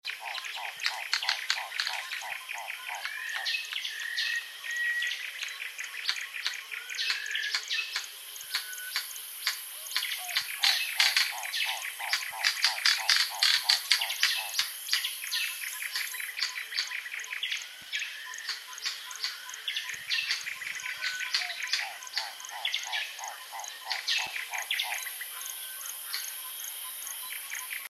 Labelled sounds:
Crested Guineafowl (Guttera pucherani)
- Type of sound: call
- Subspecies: edouardi
- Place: Futululu Park, South Africa
- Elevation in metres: 30
- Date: 2010-01-07 5:51